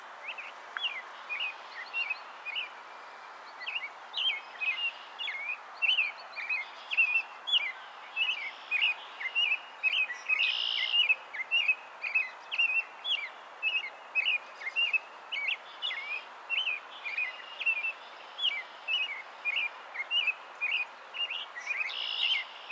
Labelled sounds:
American Robin (Turdus migratorius)
- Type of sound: song
- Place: Baie-D'Urfe, Montreal, Quebec, Canada
- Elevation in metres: 30
- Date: 2014-04-06 19:05
- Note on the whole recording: Modifications: HPF1500x2